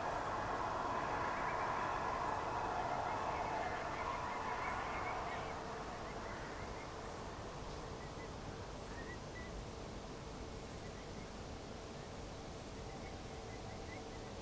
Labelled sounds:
Eurasian Whimbrel (Numenius phaeopus)
- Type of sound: nocturnal flight call